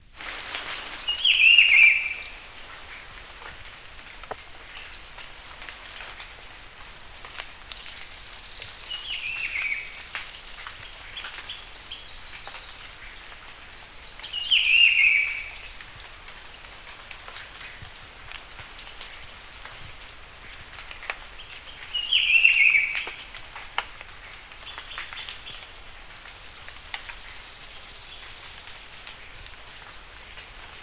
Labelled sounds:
Black-billed Peppershrike (Cyclarhis nigrirostris)
- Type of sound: song
- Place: San Isidro lodge, Napo, Ecuador
- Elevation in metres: 1800
- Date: 2006-02-20 11:30
- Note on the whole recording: ID certainty 100%. (Archiv. tape 194 side A track 1 seq. A)